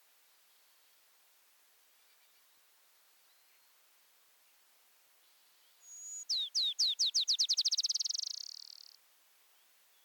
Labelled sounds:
Black-chinned Sparrow (Spizella atrogularis)
- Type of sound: song